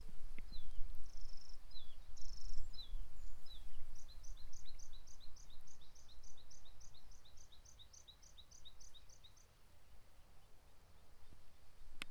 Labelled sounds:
Bluethroat (Luscinia svecica)
- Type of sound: song
- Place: Genêts, Manche, Normandy, France
- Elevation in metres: 10
- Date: 2020-05-15 09:00
- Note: Dans la roselière